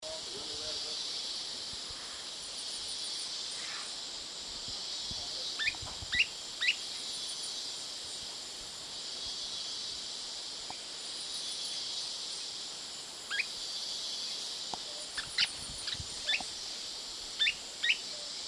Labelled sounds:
Yellow Tyrannulet (Capsiempis flaveola)
- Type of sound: call
- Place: Refigio Bartola, Rio San Juan, Nicaragua
- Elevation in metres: 90
- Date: 2014-09-20 16:00